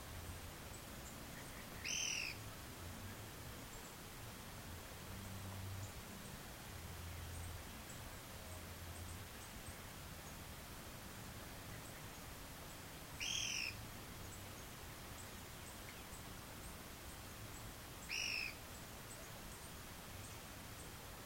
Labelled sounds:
Pale-eyed Pygmy Tyrant (Atalotriccus pilaris)
- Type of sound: song